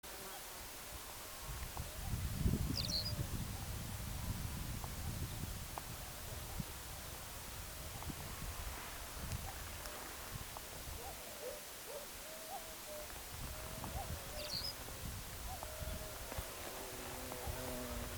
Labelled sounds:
Tawny Pipit (Anthus campestris)
- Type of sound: flight call
- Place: Yrgyz District, Aktobe, Kazakhstan
- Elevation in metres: 120
- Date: 2014-05-17 07:30